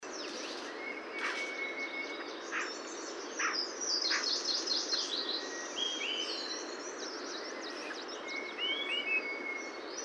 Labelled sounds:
Three-toed Parrotbill (Cholornis paradoxus)
- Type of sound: call
- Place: Longcangou, Ya'an, Sichuan, China
- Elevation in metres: 2400
- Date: 2014-06-10 09:00
- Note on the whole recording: Two recordings, taken with four minute interval, are combined here. First, silent chattering of two birds which were close and visible at least partly because of playback. Then slightly louder parrotbill- type whistle - no bird were seen to utter this. It resembles one call type of Brown Parrotbill (which was not observed at just this spot)